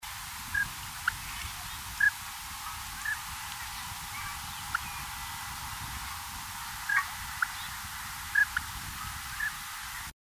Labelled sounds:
Yellow-billed Pintail (Anas georgica)
- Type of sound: call
- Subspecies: spinicauda
- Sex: male
- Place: Las Mellizas Wetland, Los Angeles, Chile
- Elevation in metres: 300
- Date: 2010-02-26 11:00
- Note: Pato Jergón llamado macho